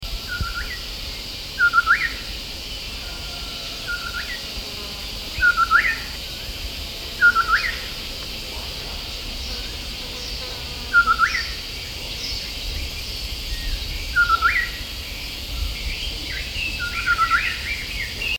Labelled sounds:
Streak-breasted Scimitar Babbler (Pomatorhinus ruficollis)
- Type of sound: song
- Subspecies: eidos
- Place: Emei Shan, Sichuan, China
- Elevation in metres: 1200
- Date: 2008-06-04 08:00